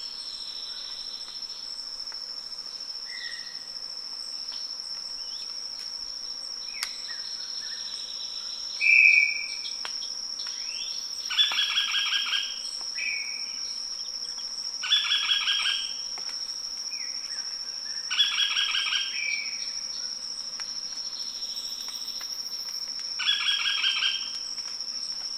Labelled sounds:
Brown Tinamou (Crypturellus obsoletus)